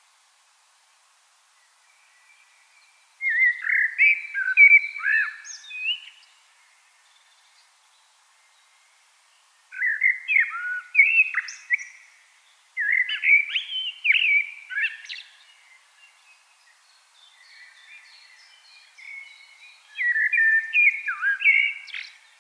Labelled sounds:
Common Blackbird (Turdus merula)
- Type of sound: song